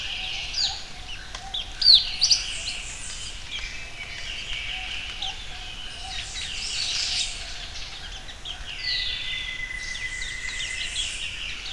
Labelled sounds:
Dot-winged Antwren (Microrhopias quixensis)
- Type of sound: call, song
- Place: Bonampak, Chiapas, Mexico
- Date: 2003-04-10 10:30
- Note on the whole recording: ID certainty 100%. (Archiv. tape 165 side A track 10 seq. B)